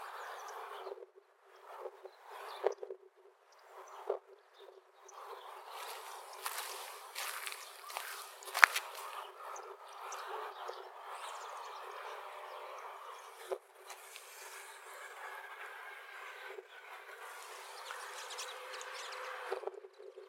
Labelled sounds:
Common Linnet (Linaria cannabina)
- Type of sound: call, flight call
- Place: Bobingen / Schwettinger -in Bayern, Germany
- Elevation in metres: 516
- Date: 2018-10-08